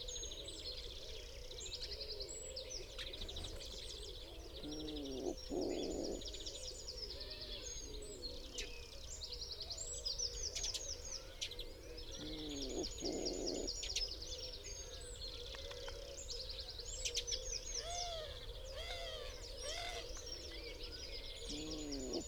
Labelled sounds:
Common Wood Pigeon (Columba palumbus)
- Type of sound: call